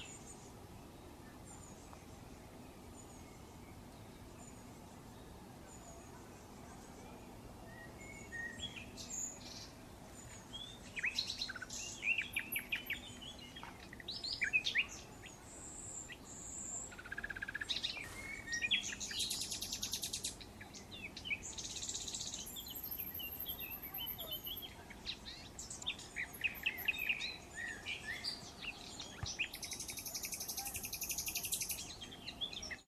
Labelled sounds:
Common Nightingale (Luscinia megarhynchos)
- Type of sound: song